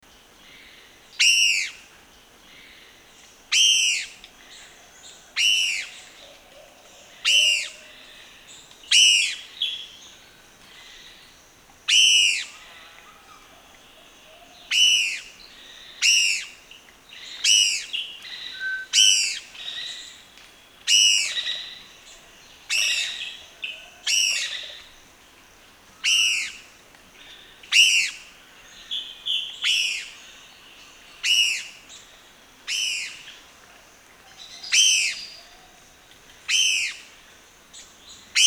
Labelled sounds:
Tufted Antshrike (Mackenziaena severa)
- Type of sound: call
- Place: Intervales State Park, Sao Paolo, Brazil
- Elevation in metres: 850
- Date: 2014-09-30 09:55